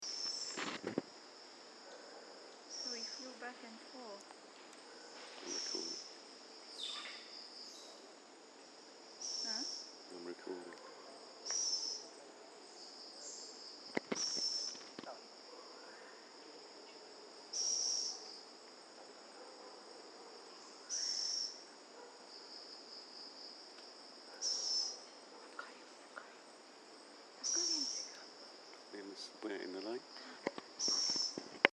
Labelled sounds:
Sunda Scops Owl (Otus lempiji)
- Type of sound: begging call
- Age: juvenile
- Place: Singapore
- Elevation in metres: 40
- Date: 2016-07-30 19:18
- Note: begging calls from 2 juveniles of well-watched pair of Sunda Scops Owls in lower peirce. see also XC68936. some low-level talking in the background